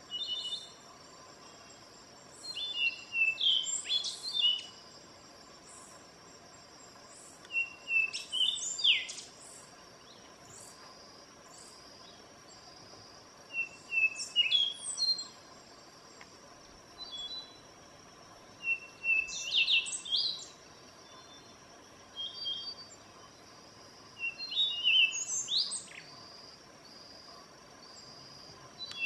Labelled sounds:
Rufous-brown Solitaire (Cichlopsis leucogenys)
- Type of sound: song